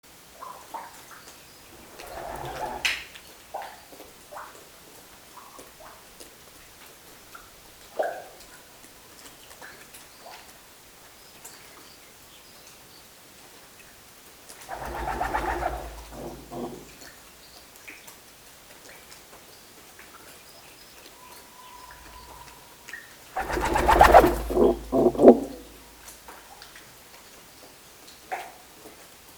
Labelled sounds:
Hill Pigeon (Columba rupestris)
- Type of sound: song, wings clapping
- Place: Khorolskiy rayon, Primorskiy kray, Russian Federation
- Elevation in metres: 100
- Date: 2015-05-03 09:30